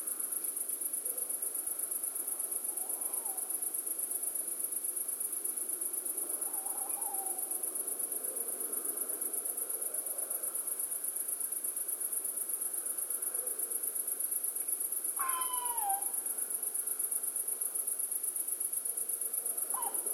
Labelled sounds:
Tawny Owl (Strix aluco)
- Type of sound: call